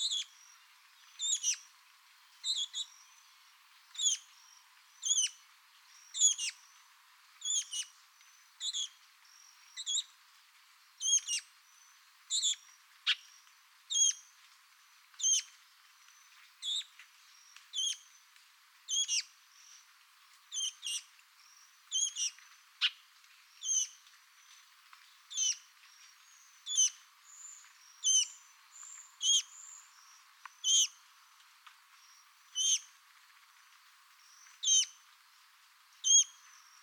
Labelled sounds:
Black-cowled Oriole (Icterus prosthemelas)
- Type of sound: begging call